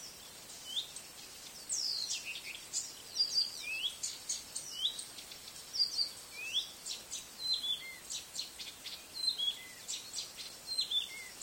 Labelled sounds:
Blyth's Reed Warbler (Acrocephalus dumetorum)
- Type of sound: song